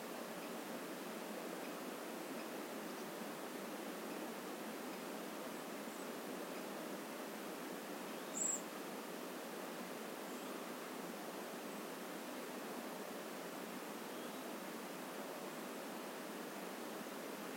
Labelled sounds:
Common Blackbird (Turdus merula)
- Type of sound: alarm call